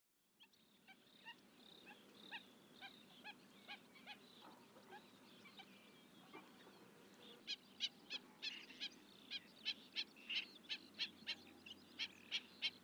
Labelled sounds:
Black-winged Stilt (Himantopus himantopus)
- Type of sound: call
- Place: Brzostowo, Podlaskie Voivodeship, Poland
- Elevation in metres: 110
- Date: 2017-07-07 16:30
- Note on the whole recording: habitat: wetland, river valley Breeding of 3 pairs in 2017 confirmed by Dubelt Natural Society